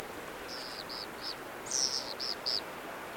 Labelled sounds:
Cape Verde Swift (Apus alexandri)
- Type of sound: song
- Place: Praia, Praia, Cape Verde
- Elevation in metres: 40
- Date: 2022-04-16 17:00